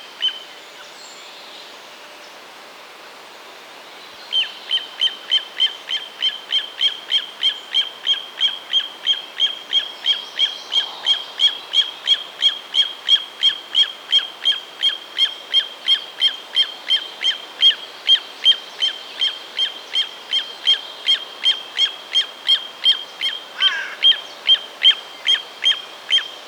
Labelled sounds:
Little Ringed Plover (Charadrius dubius)
- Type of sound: alarm call